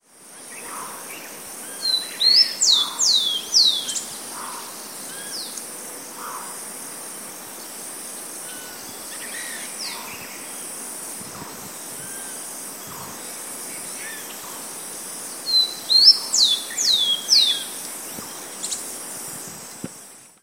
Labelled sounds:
Rufous-collared Sparrow (Zonotrichia capensis)
- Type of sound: song
- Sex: male
- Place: Hotel Donati, Itatiaia NP, Rio de Janeiro state, Brazil
- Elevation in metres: 950
- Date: 2014-01-08 07:00
- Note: Male singing in the open are near the forest (birding with Bruno LIma)